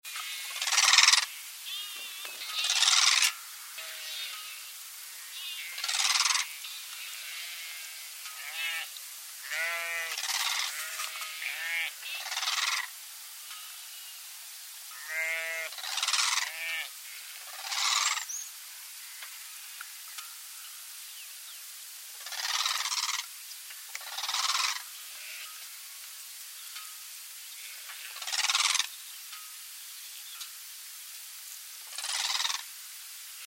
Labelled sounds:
Blue Crane (Grus paradisea)
- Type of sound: call
- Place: De Hoop Nature Reserve, South Africa
- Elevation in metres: 100
- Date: 2010-07-23 13:11
- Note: Sheep present